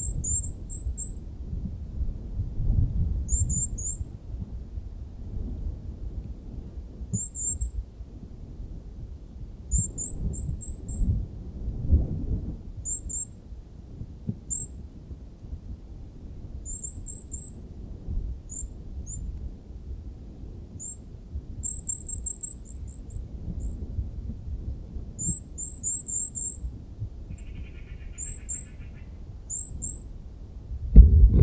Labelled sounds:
Goldcrest (Regulus regulus)
- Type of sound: call